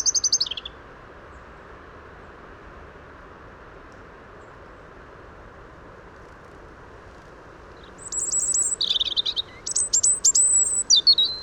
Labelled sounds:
European Robin (Erithacus rubecula)
- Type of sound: song